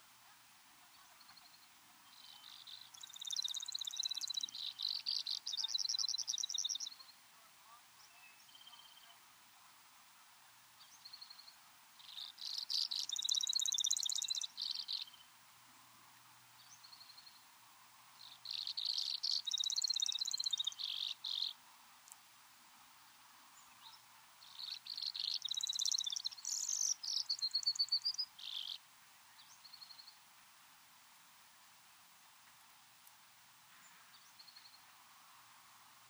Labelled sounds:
Brewer's Sparrow (Spizella breweri)
- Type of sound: song